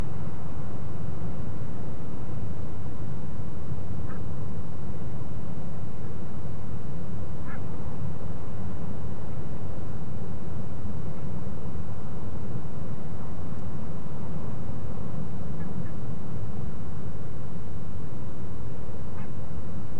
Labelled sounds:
Barnacle Goose (Branta leucopsis)
- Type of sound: flight call
- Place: Tory Island, County Donegal, County Donegal, Ireland
- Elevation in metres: 10
- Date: 2021-10-11 08:00